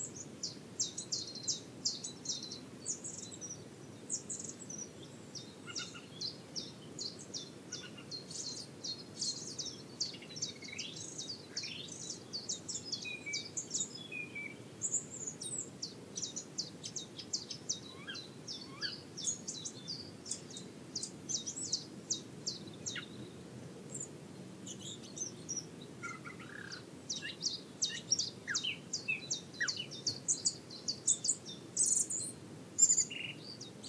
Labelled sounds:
Song Thrush (Turdus philomelos)
- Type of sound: song